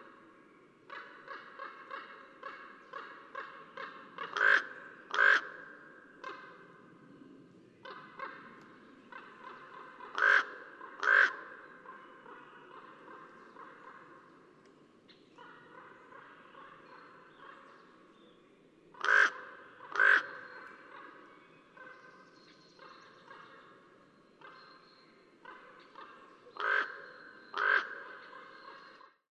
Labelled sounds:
Northern Raven (Corvus corax)